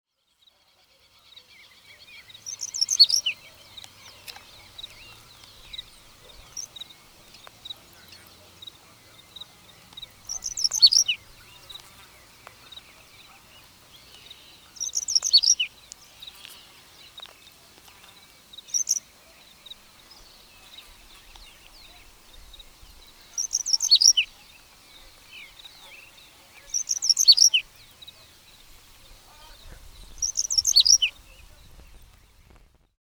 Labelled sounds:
Hellmayr's Pipit (Anthus hellmayri)
- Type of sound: canto
- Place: Campos do Jordão - General area, Brazil
- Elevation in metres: 1700
- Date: 2019-11-07 07:20